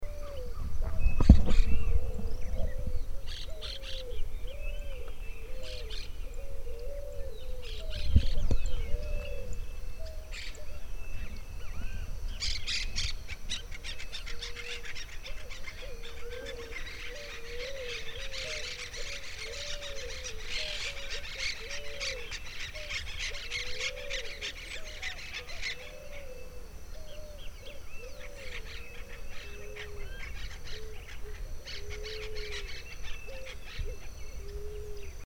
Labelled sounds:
Monk Parakeet (Myiopsitta monachus)
- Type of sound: call
- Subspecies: monachus
- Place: Forestal Belga (Cruce Caballero), San Pedro, Misiones, Argentina
- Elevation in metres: 420
- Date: 2019-10-20 10:00